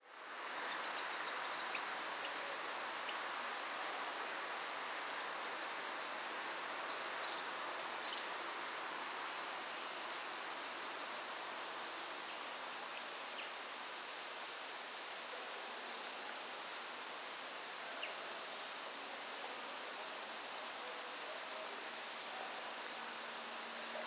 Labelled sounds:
Eurasian Nuthatch (Sitta europaea)
- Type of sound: call
- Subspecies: rubiginosa
- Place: Naharkhoran trail, Gorgan, Golestan Province, Iran
- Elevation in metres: 650
- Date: 2019-12-02 09:00